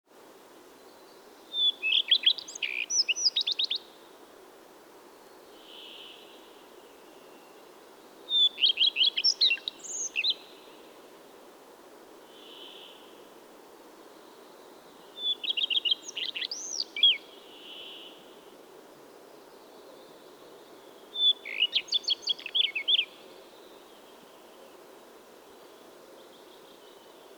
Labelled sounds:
Common Redstart (Phoenicurus phoenicurus)
- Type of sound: song
- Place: Soppero, Lappland, Sweden
- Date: 2010-06-19 06:56